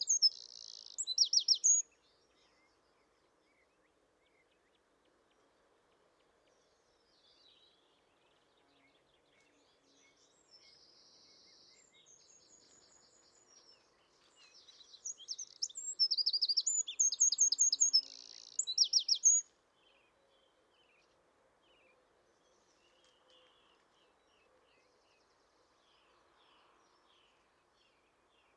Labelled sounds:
Song Thrush (Turdus philomelos)